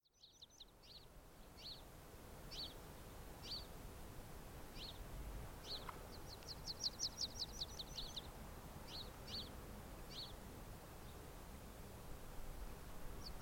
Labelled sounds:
Meadow Pipit (Anthus pratensis)
- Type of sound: song
- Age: adult
- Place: Rosapenna, Ireland
- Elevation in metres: 10
- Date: 2020-07-08 07:30
- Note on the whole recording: Territorial bird singing from boulder in dune grassland and making song-flight